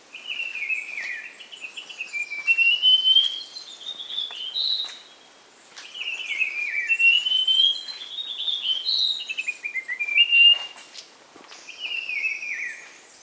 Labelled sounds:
Russet-crowned Warbler (Myiothlypis coronata)
- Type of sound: song
- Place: Cabanas San Isidro, Cosanga Valley, Ecuador
- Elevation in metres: 2000
- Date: 2019-11-05 00:00